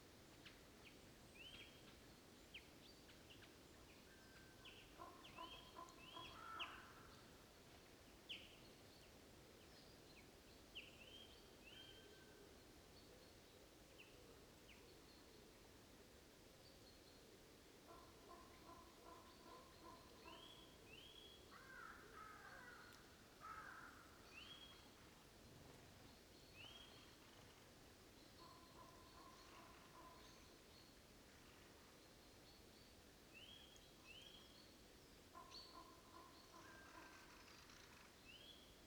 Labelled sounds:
Northern Raven (Corvus corax)
- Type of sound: flight call